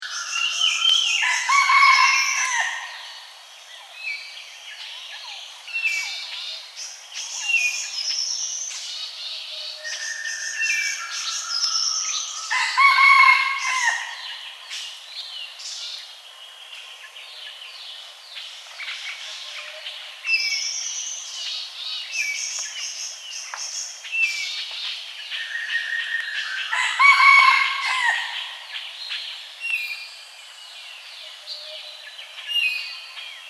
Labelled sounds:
Red Junglefowl (Gallus gallus)
- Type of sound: song
- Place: Cat Tien National Park, Cochinchina, Vietnam